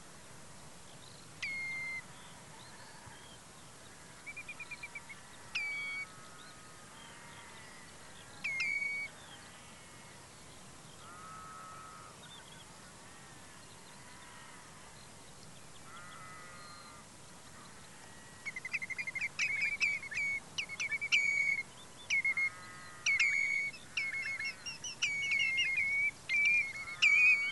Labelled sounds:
Common Redshank (Tringa totanus)
- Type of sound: call
- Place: Coddstown, Wexford, County Wexford, Ireland
- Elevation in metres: 0
- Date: 2022-05-07 07:30